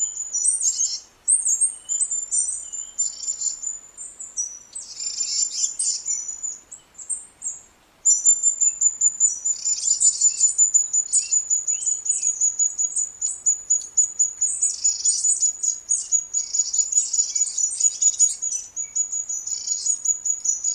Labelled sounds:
Long-tailed Tit (Aegithalos caudatus)